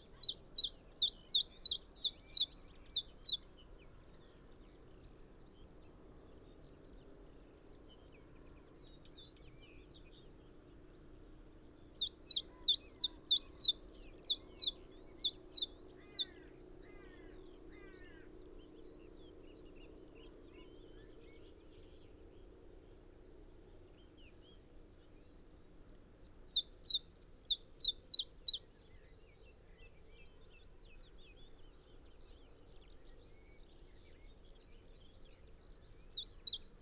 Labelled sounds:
Common Chiffchaff (Phylloscopus collybita)
- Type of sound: song